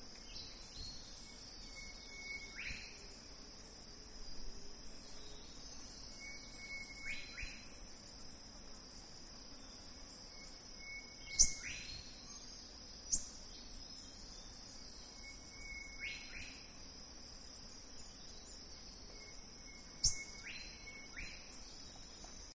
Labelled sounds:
Sulawesi Bush Warbler (Locustella castanea)
- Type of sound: call